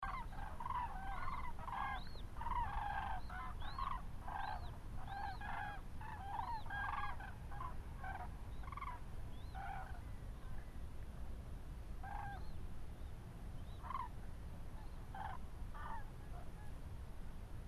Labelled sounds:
Common Crane (Grus grus)
- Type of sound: call, flight call
- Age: juvenile
- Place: Gmina Pasym, Powiat szczycieński, warmińsko-mazurskie, Poland
- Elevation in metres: 140
- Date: 2019-09-20 18:00